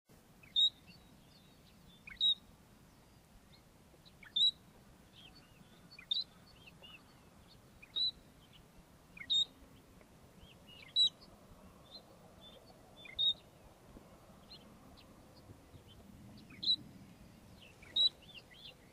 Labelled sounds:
Great Grey Shrike (Lanius excubitor)
- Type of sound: song
- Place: Oder-Spree (near Tauche), Brandenburg, Germany
- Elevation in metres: 60
- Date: 2019-03-02 06:44